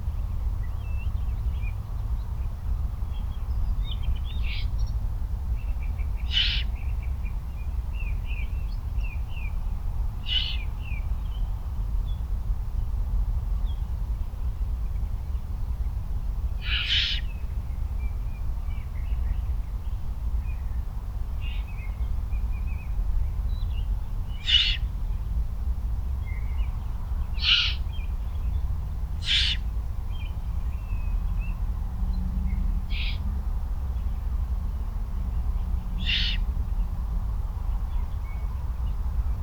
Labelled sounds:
Eurasian Eagle-Owl (Bubo bubo)
- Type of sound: begging call